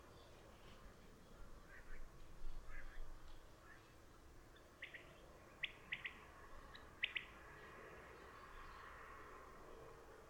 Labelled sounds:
Common Quail (Coturnix coturnix)
- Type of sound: nocturnal flight call
- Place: L'Urgell (near Bellpuig), Lérida, Cataluña, Spain
- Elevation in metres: 300
- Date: 2020-04-28 22:19